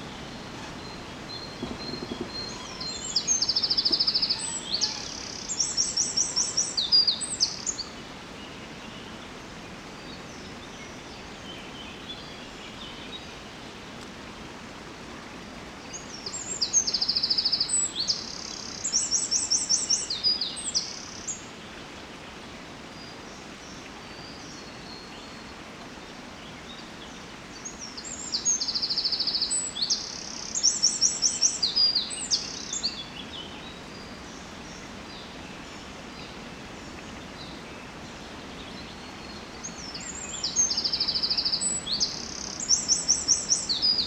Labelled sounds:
Eurasian Wren (Troglodytes troglodytes)
- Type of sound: song